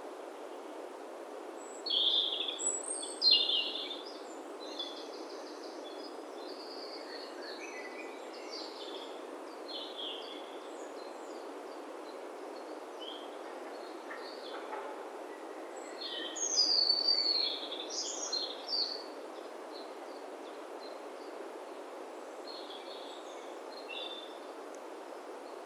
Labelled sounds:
European Robin (Erithacus rubecula)
- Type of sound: song